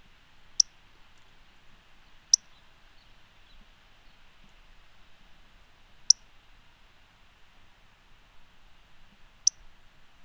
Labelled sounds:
Cream-winged Cinclodes (Cinclodes albiventris)
- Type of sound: call